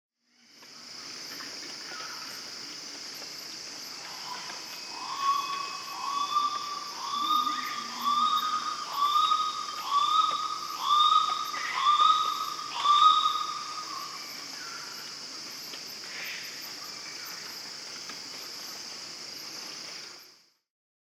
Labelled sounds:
Channel-billed Cuckoo (Scythrops novaehollandiae)
- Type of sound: song
- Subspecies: novaehollandiae
- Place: near Malagufuk, Klasow Valley, Sorong, Papua Barat, Indonesia
- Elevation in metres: 100
- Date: 2019-08-19 16:00